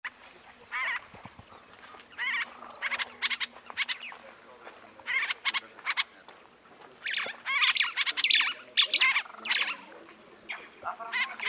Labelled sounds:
Somali Bulbul (Pycnonotus somaliensis)
- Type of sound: call
- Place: Bilen Lodge, Afar, Ethiopia
- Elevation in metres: 750
- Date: 2015-12-11
- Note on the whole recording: not sure if they are 100% pure somaliensis